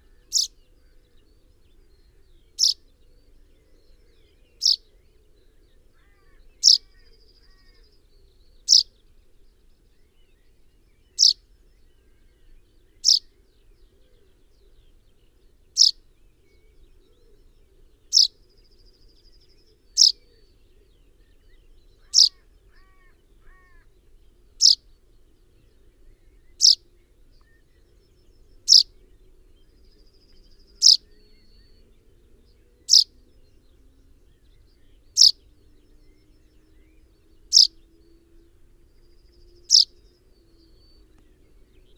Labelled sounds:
Common Chaffinch (Fringilla coelebs)